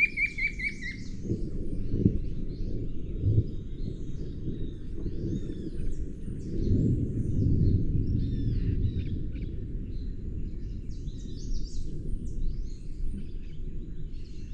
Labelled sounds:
Cocoa Woodcreeper (Xiphorhynchus susurrans)
- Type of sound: song